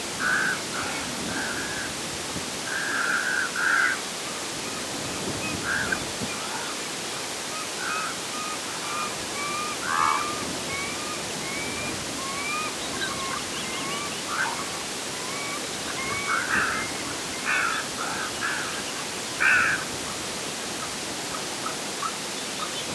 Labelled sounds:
Gyrfalcon (Falco rusticolus)
- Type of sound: call, flight call
- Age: adult
- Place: Kautokeino, Kautokeino kommune, Troms og Finnmark, Norway
- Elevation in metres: 360
- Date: 2023-06-26 03:00
- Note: Recorded in extensive marshes overnight